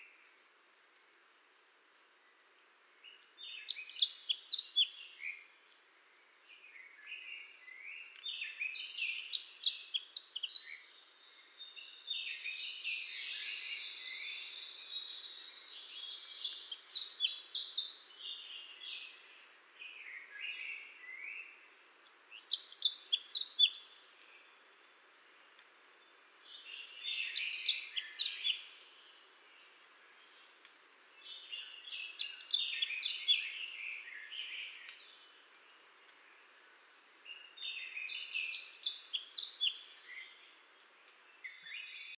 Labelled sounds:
Rufous-browed Wren (Troglodytes rufociliatus)
- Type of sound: song